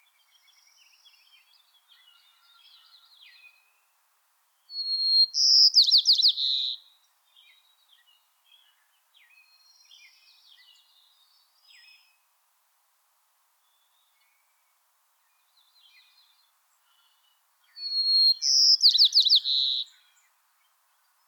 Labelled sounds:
White-crowned Sparrow (Zonotrichia leucophrys)
- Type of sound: song
- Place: Rattlesnake Lake, North Bend, King County, Washington, United States
- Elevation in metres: 280
- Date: 2015-04-16 6:59